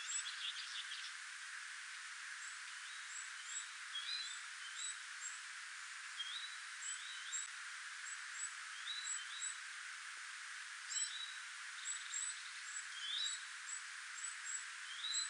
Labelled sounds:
Eurasian Siskin (Spinus spinus)